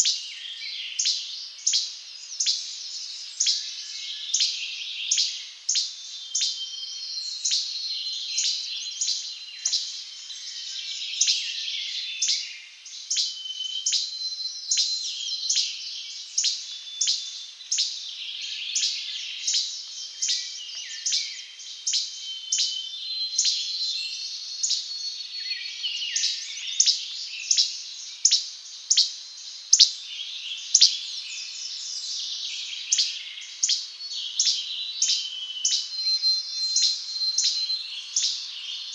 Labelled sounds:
Least Flycatcher (Empidonax minimus)